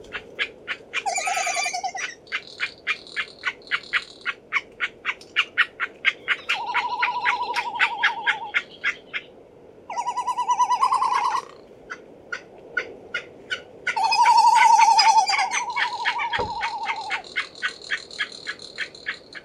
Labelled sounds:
Great Frigatebird (Fregata minor)
- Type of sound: begging call, call, song
- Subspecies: palmerstoni
- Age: adult, juvenile
- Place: Tuamotus Islands, The Tuamotu and Gambier Islands, France
- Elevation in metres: 0
- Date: 2021-01-23 09:30